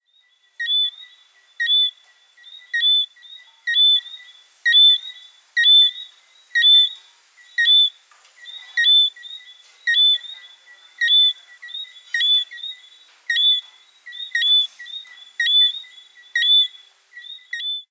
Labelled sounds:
Lesser Antillean Frog (Eleutherodactylus johnstonei)
- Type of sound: advertisement call
- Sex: male
- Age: adult
- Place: Willemstad, Santa Maria, Curaçao, Netherlands
- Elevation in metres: 10
- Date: 2012-05-22 21:48
- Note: The call of this species is deafening close up! I had to list Curacao as being in the The Netherlands because the Netherlands Antilles wasn't listed as a country